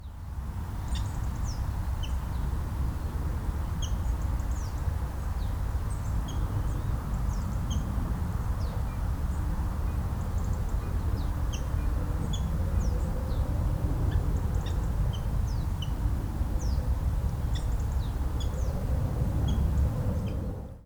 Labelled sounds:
Water Rail (Rallus aquaticus)
- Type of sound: call
- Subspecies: aquaticus
- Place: Les Terrettes, Thoiry, Ain, France
- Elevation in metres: 440
- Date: 2013-11-14 08:00